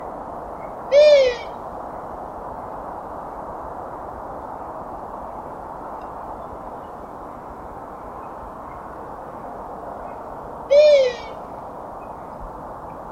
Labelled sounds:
Long-eared Owl (Asio otus)
- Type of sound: song
- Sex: female
- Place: Karlstad, Värmlands län, Sweden
- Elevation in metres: 60
- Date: 2019-04-18 21:45